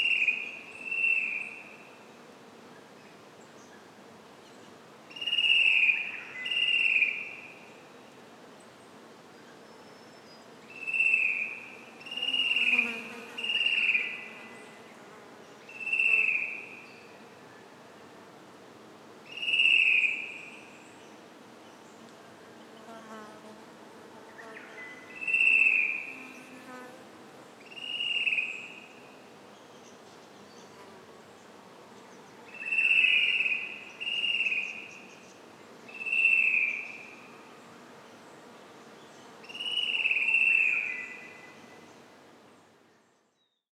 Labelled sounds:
Fan-tailed Cuckoo (Cacomantis flabelliformis)
- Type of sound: song